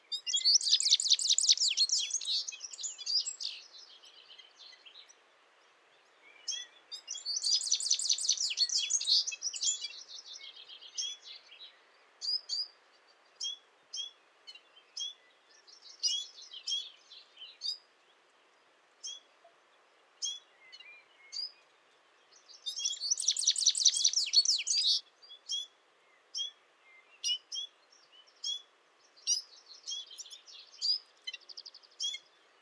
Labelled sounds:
Citril Finch (Carduelis citrinella)
- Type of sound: alarm call, call, flight call, song
- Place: Le Reposoir, Haute-Savoie, Auvergne-Rhône-Alpes, France
- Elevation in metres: 1800
- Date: 2020-06-06 17:00